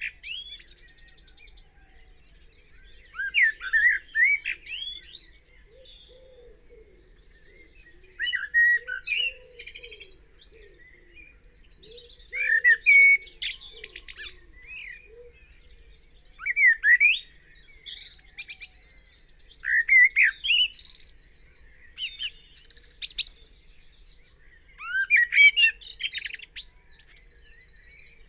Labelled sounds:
Common Blackbird (Turdus merula)
- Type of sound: song